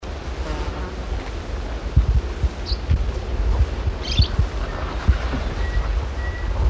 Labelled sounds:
Pale-footed Swallow (Orochelidon flavipes)
- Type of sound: flight call
- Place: Zamora-Chinchipe: near headquarters, Reserva Tapichalaca, Ecuador
- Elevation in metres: 2600
- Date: 2003-03-27